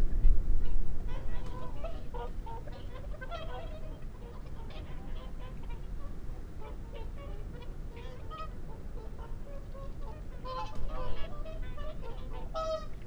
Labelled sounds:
Whooper Swan (Cygnus cygnus)